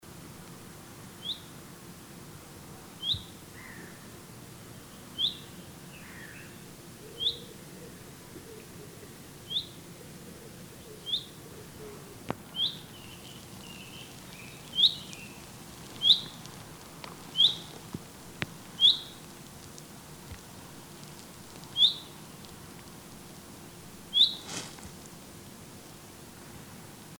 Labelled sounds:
Common Chaffinch (Fringilla coelebs)
- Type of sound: call
- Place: Longeville-sur-Mer, Pays de la Loire, France
- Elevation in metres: 12
- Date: 2010-07-17 6:30